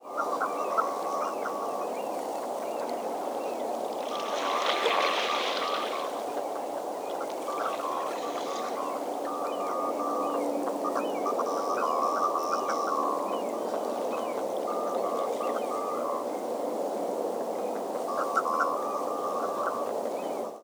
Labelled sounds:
Common Merganser (Mergus merganser)
- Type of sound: call
- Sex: female, male
- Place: Stora Tuvan, Umeå, Västerbottens län, Sweden
- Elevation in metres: 0
- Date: 2017-05-12 07:30